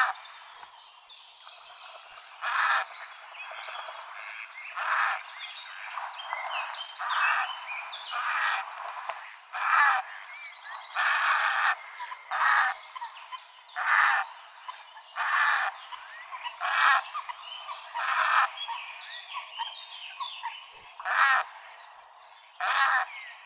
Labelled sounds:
Grey Heron (Ardea cinerea)
- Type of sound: call